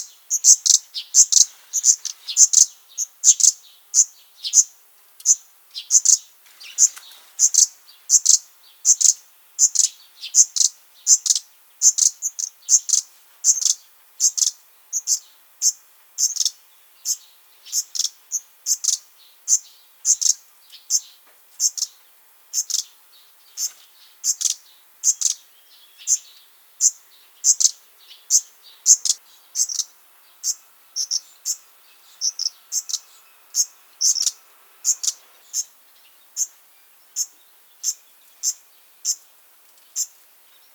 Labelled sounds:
Black Redstart (Phoenicurus ochruros)